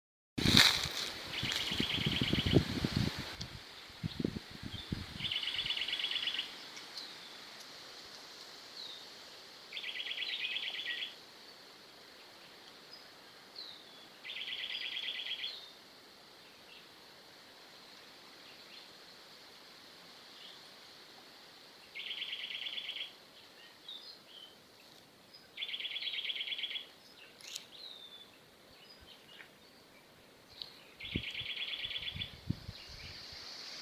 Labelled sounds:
Cozumel Vireo (Vireo bairdi)
- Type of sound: song
- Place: San Miguel, Quintana Roo, Mexico
- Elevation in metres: 10
- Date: 2015-04-20 07:30